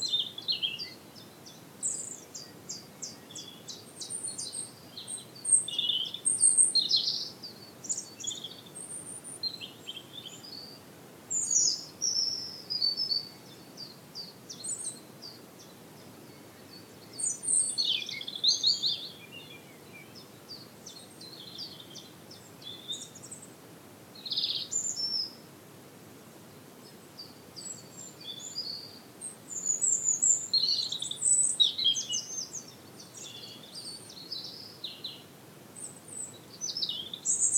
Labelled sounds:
European Robin (Erithacus rubecula)